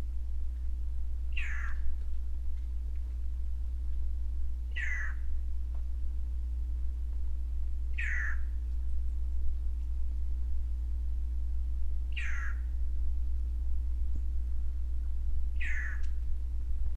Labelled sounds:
Chestnut-crowned Antpitta (Grallaria ruficapilla)